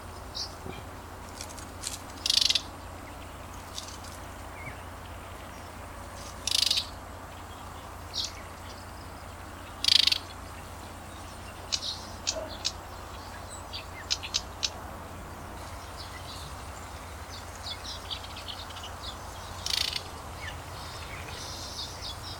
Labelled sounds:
Oriental Reed Warbler (Acrocephalus orientalis)
- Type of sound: call
- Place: Lat Krabang, Thailand
- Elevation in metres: 0
- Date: 2019-03-15 07:30